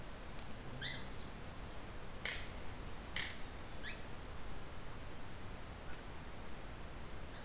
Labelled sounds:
Pin-tailed Manakin (Ilicura militaris)
- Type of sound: imitation, song
- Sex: male
- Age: adult
- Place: Bocaina de Minas, Minas Gerais, Brazil
- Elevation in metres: 1100
- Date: 2023-07-11 07:00